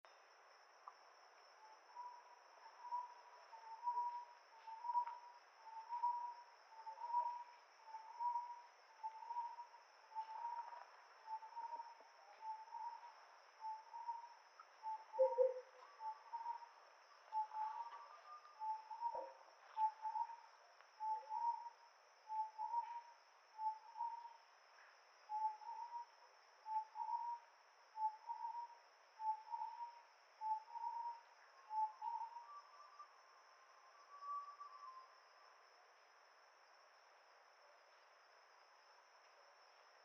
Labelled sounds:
Starred Wood Quail (Odontophorus stellatus)
- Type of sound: song
- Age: adult
- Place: Sadiri Lodge, Bolivia
- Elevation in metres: 900
- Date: 2023-11-04 18:38
- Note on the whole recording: not seen; the double hoot after 0:14 is motmot like but doesn't sound like a motmot (mammal?)